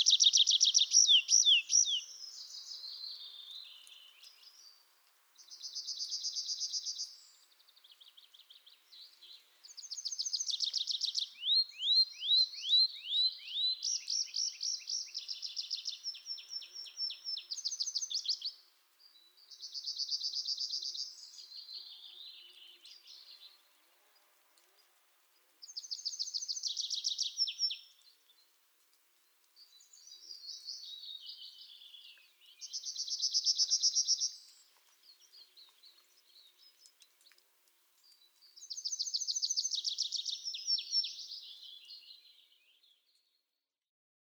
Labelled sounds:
Tree Pipit (Anthus trivialis)
- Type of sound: song